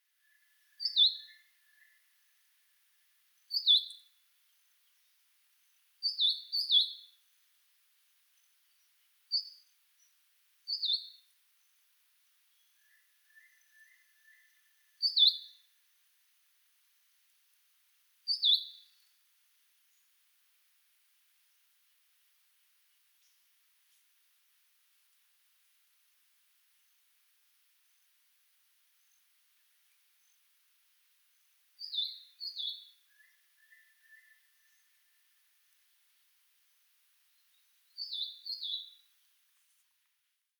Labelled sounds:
Buff-breasted Babbler (Pellorneum tickelli)
- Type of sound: song
- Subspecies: fulvum
- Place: Green Climbers Home, Thakhek, Khammouane, Laos
- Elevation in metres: 250
- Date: 2022-02-26 07:00